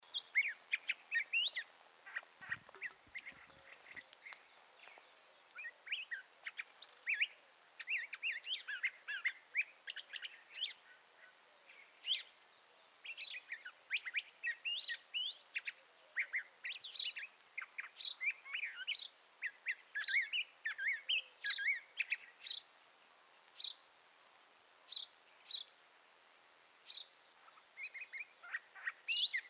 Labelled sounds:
Curve-billed Thrasher (Toxostoma curvirostre)
- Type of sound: song
- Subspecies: celsum
- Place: Rodeo, Hidalgo County, New Mexico, United States
- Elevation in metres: 1200
- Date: 2013-03-10 07:59
- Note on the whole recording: Bird No 2 singing until about 6:00, then Bird No 1 came over with a silent interaction at 1 m with tails fanned, No 2 became subservient, and No 1 climbed up and sang its less impressive song until after about 9:00 Bird No 2 climbed up and sang more energetically; do both birds of pair sing, or was this a low level conflict?; some vocal appropriation; [just checked BNA, which says females do not sing]; recording improves when the House Sparrows shut up!